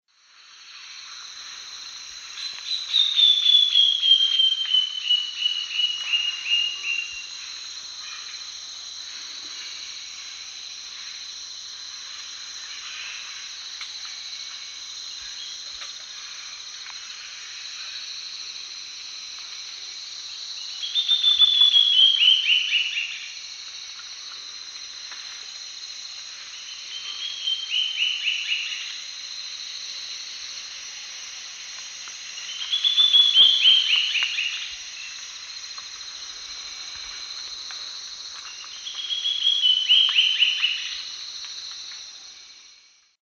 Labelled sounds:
Black-tailed Leaftosser (Sclerurus caudacutus)
- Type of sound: song
- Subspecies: brunneus
- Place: Sucumbíos: 'La Selva Jungle Lodge', n bank Río Napo, Ecuador
- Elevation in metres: 220